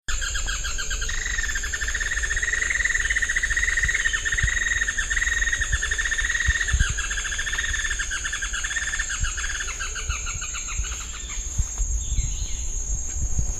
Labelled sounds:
Plain-brown Woodcreeper (Dendrocincla fuliginosa)
- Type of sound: song?
- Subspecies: neglecta
- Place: Allpahuayo-Mishana Reserve, Loreto, Peru
- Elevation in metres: 100
- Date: 2006-10-11 07:30
- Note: Possibly same bird as rec 8663, bird not seen, 99% certain